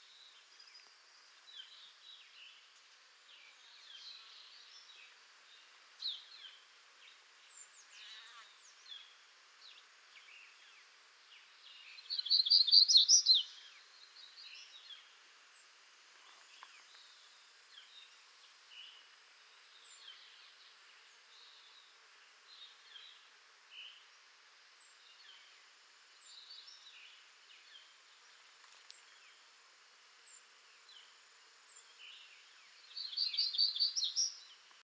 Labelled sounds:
Black-throated Grey Warbler (Setophaga nigrescens)
- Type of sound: song